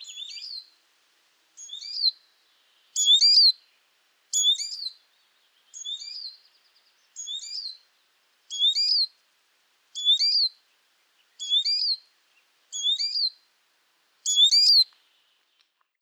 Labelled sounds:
Eurasian Siskin (Spinus spinus)